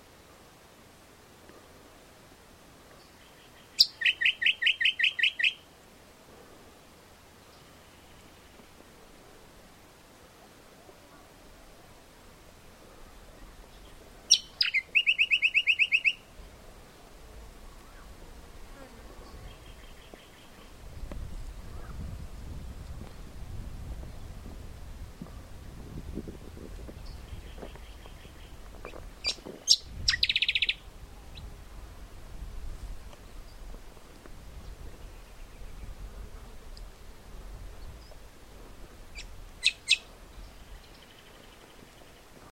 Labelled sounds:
Brown Honeyeater (Lichmera indistincta)
- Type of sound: song